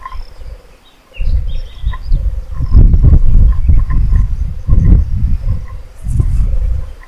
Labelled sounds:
European Turtle Dove (Streptopelia turtur)
- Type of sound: song
- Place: Municipality of Gadzin Han (near Grkinja), Nišavski okrug, Serbia
- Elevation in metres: 340
- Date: 2018-05-12 07:30